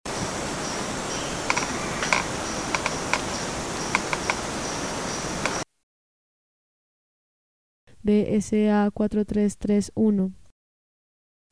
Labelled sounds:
Squirrel Cuckoo (Piaya cayana)
- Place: Vereda La Esmeralda, Alto río Yurayaco, Colombia
- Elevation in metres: 1000
- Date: 2000-01-09